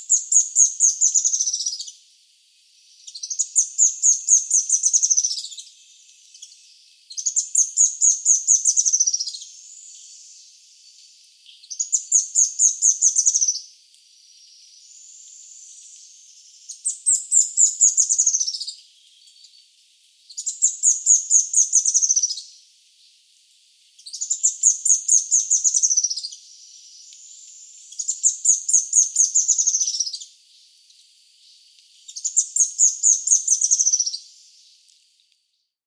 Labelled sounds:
Red-faced Spinetail (Cranioleuca erythrops)
- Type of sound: song